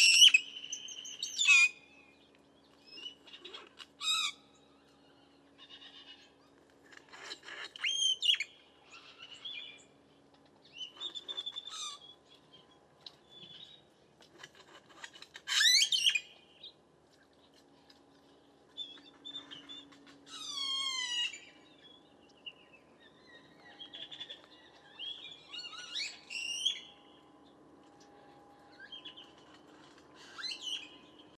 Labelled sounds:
Great-tailed Grackle (Quiscalus mexicanus)